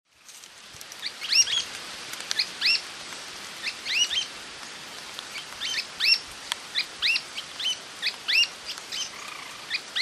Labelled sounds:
Azara's Spinetail (Synallaxis azarae)
- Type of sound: song
- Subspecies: media
- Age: adult
- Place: Hoya de Loja - Área Urbana, Ecuador
- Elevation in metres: 2300
- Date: 2015-11-08 08:00